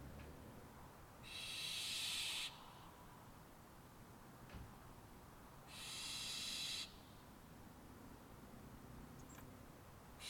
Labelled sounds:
Western Barn Owl (Tyto alba)